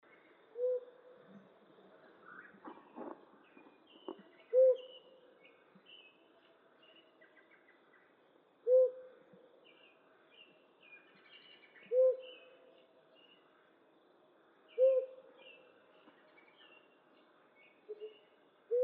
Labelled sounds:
Flammulated Owl (Psiloscops flammeolus)
- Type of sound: song
- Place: Rucker Canyon, Chiricahua Mountains, United States
- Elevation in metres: 1800
- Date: 2015-05-30 19:48
- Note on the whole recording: calls from a nesting pair; 3rd recording of these birds on this occasion